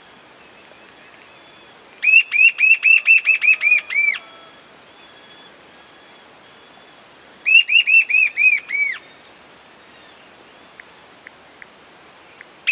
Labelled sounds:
Narrow-billed Woodcreeper (Lepidocolaptes angustirostris)
- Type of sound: song